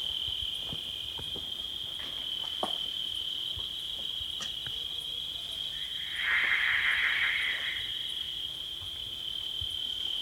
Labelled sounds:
'Santa Marta' Screech-Owl (Megascops sp)
- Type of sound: song